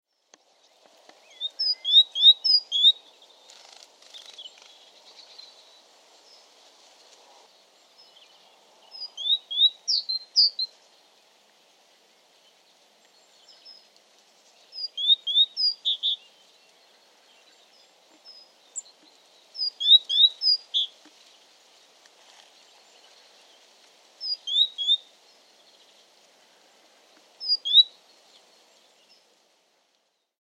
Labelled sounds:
Great Tit (Parus major)
- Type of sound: song, subsong
- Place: Aciñeiral camiño das Galegas, Biobra, Rubiá, Spain
- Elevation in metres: 850
- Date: 2023-04-04 10:30